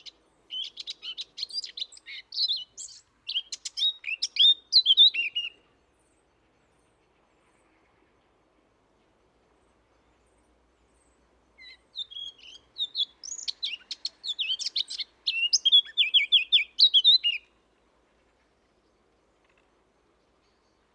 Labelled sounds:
Eurasian Blackcap (Sylvia atricapilla)
- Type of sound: song